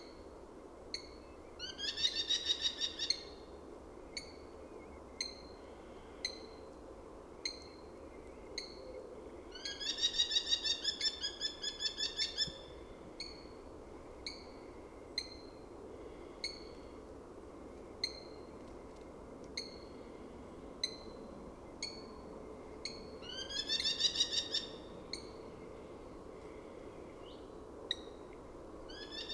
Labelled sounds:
Eurasian Hobby (Falco subbuteo)
- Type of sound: alarm call